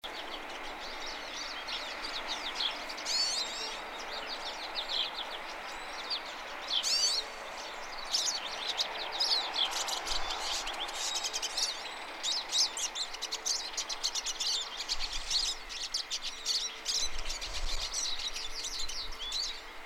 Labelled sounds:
Pine Siskin (Spinus pinus)
- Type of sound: song
- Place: Chaplin, SK, Canada
- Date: 2013-05-27 07:50
- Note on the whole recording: some AMGO vocalizations too. Recorded on a Marantz PMD661 recorder using a Sennheiser ME66 microphone